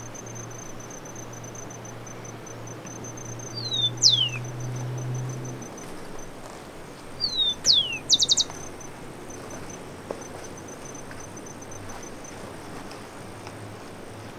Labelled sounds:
Rufous-collared Sparrow (Zonotrichia capensis)
- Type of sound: song